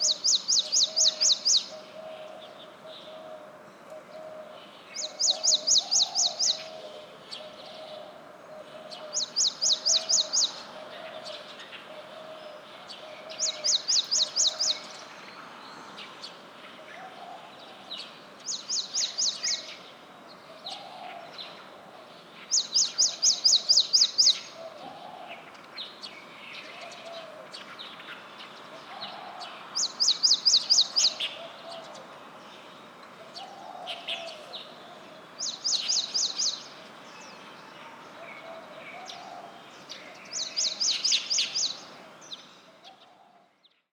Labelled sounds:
Japanese Tit (Parus minor)
- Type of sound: song